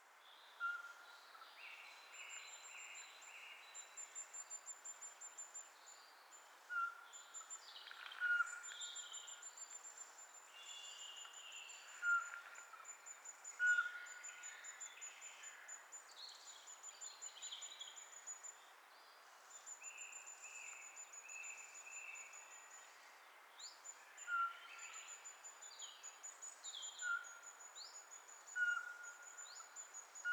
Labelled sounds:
Eurasian Pygmy Owl (Glaucidium passerinum)
- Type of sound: alarm call, song
- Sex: male
- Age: adult
- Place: Gmina Lutowiska (near Muczne), bieszczadzki, Województwo podkarpackie, Poland
- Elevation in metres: 750
- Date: 2020-05-14 11:30